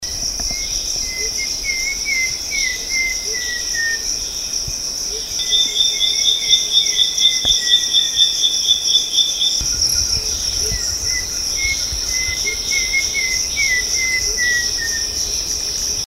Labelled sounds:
Kemp's Longbill (Macrosphenus kempi)
- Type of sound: song
- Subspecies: kempi
- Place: Atewa Range, Sagyimase, Ghana
- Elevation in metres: 500
- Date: 2010-03-10